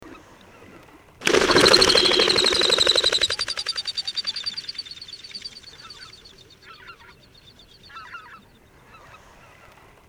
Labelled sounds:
Steller's Eider (Polysticta stelleri)
- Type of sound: wing noise
- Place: Nunavak Road, Barrow, North Slope Borough, Alaska, United States
- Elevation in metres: 0
- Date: 2014-06-29 18:30
- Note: wing noise from a male bird taking off from open, wet tundra